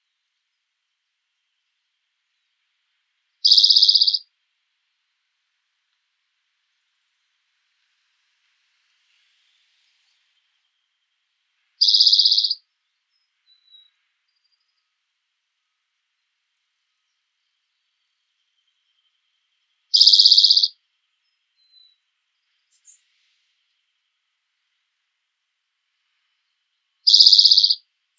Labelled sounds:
Spotted Towhee (Pipilo maculatus)
- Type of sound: song